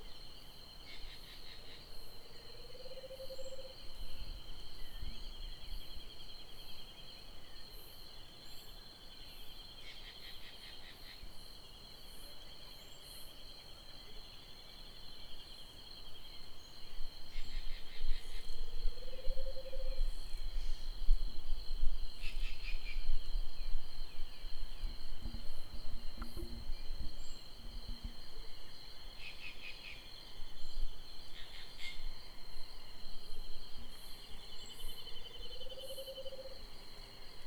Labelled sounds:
Scaled Antpitta (Grallaria guatimalensis)
- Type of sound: song